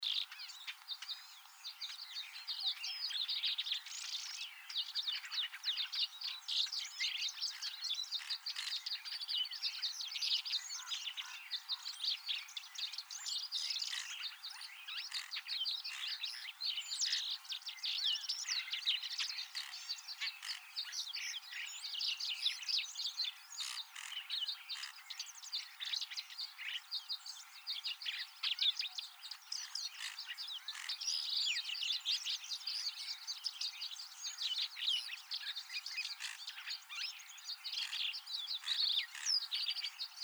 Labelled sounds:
Lark Sparrow (Chondestes grammacus)
- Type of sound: song
- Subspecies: strigatus
- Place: Portal, Arizona, United States
- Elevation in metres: 1400
- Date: 2009-05-01 14:19
- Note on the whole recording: migrants vocalizing as chorus